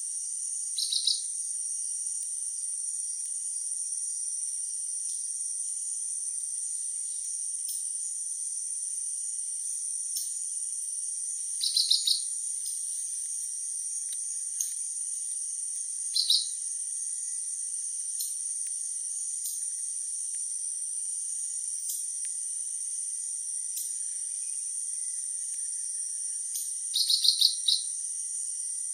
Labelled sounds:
Spot-backed Antbird (Hylophylax naevius)
- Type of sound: call
- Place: Cristalino Jungle Lodge, MT, Brazil
- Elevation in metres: 260
- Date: 2017-09-03 17:30